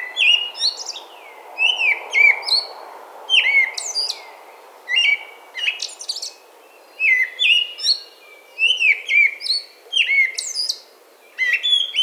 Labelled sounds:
Great Thrush (Turdus fuscater)
- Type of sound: song